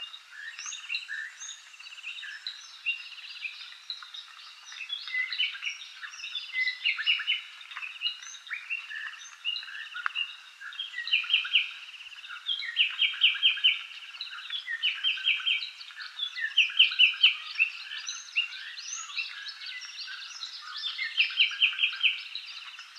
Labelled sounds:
Sepia-brown Wren (Cinnycerthia olivascens)
- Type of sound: song